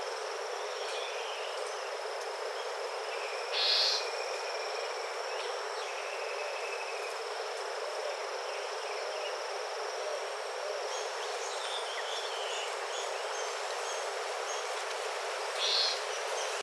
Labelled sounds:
Broad-billed Flycatcher (Myiagra ruficollis)
- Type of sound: song